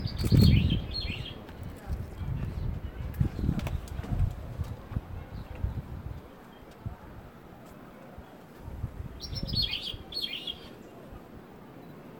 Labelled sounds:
Large Tree Finch (Camarhynchus psittacula)
- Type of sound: song
- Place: Charles Darwin Center, Puerto Ayora, Islas Galápagos, Ecuador
- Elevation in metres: 10
- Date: 2018-11-08 08:30